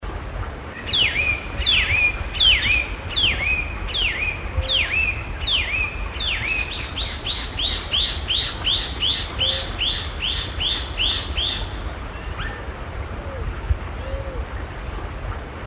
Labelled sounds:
Makira Cicadabird (Edolisoma salomonis)
- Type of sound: song
- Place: Tawaitara 3 km E Kirakira, Makira, Solomon Islands
- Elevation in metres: 20
- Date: 2006-11-25 08:30
- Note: Not seen. Tape ref. A 86-88